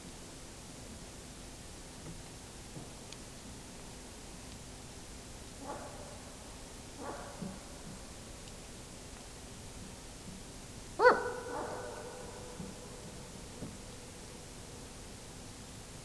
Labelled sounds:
Ural Owl (Strix uralensis)
- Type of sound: alarm call